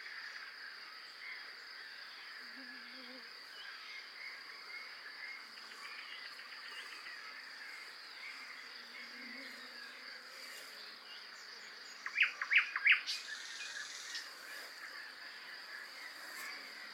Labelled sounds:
Thrush Nightingale (Luscinia luscinia)
- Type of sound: song